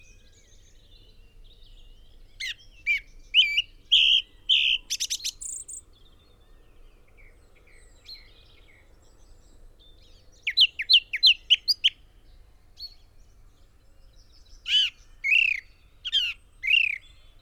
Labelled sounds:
Song Thrush (Turdus philomelos)
- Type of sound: song
- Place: Ryedale District (near Helperthorpe), North Yorkshire, England, United Kingdom
- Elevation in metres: 80
- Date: 2014-03-01 06:34